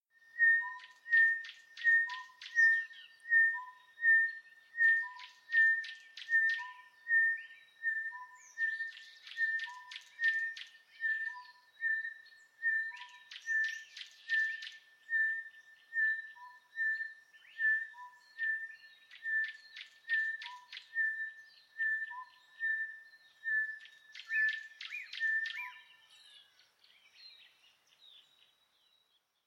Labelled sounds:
Tropical Boubou (Laniarius major)
- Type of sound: song
- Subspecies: ambiguus
- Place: Maruri, Nairobi, Kenya
- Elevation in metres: 1600
- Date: 2015-12-10 07:30
- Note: Missed out on the first few notes of the series